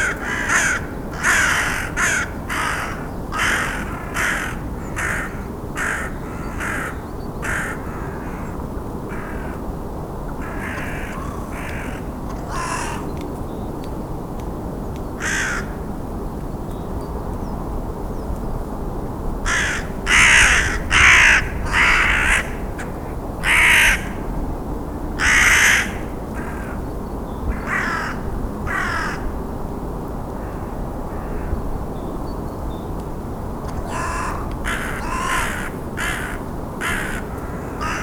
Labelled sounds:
Hooded Crow (Corvus cornix)